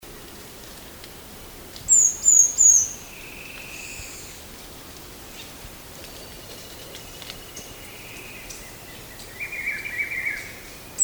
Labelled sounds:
Chestnut-headed Tanager (Thlypopsis pyrrhocoma)
- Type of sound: song
- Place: Parque Estadual Lago Azul, Campo Mourão, Paraná., Brazil
- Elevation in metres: 630
- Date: 2011-09-02 10:27